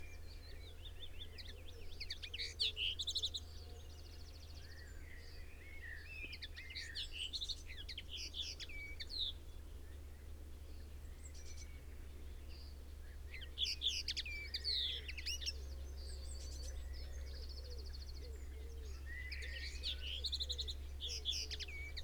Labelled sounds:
Common Linnet (Linaria cannabina)
- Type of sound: song
- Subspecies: cannabina
- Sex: male
- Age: adult
- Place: Ryedale District (near West Lutton), North Yorkshire, England, United Kingdom
- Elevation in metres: 90
- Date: 2021-05-14 07:41